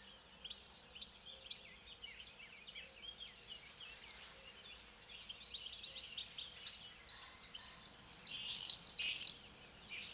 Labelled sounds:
Common Swift (Apus apus)
- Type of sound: flight call